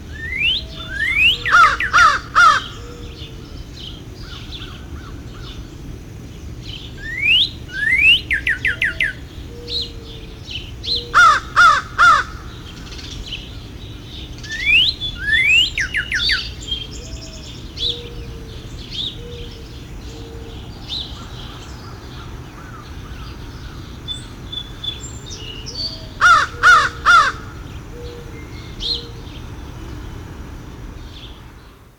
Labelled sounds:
Northern Cardinal (Cardinalis cardinalis)
- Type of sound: song